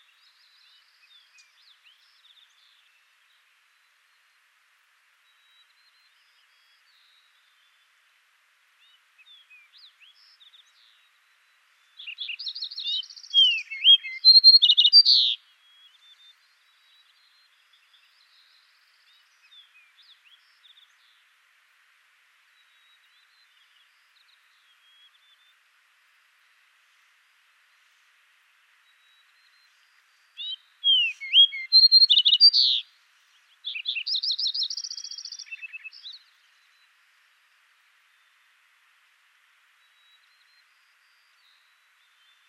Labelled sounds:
Slate-colored Fox Sparrow (Passerella schistacea)
- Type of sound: song